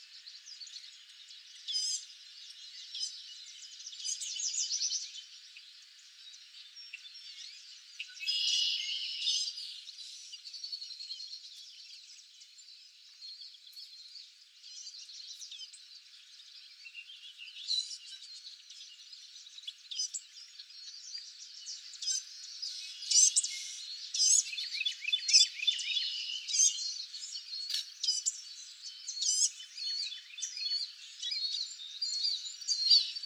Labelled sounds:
Blue-grey Gnatcatcher (Polioptila caerulea)